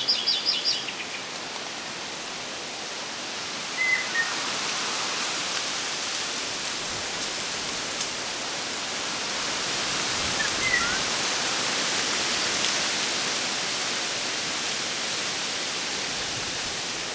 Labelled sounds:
Eurasian Golden Oriole (Oriolus oriolus)
- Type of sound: song